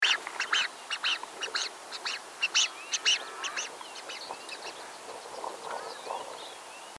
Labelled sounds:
Spur-winged Goose (Plectropterus gambensis)
- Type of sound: flight call
- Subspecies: niger
- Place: Wakkerstroom "Lark Loop", Pixley Ka Seme Local Municipality, Eastvaal District Council, Mpumalanga, South Africa
- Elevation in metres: 1900
- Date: 2019-11-02 07:28